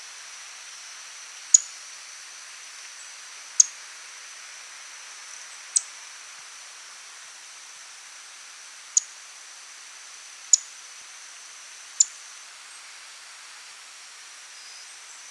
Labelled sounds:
Tropical Parula (Setophaga pitiayumi)
- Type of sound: call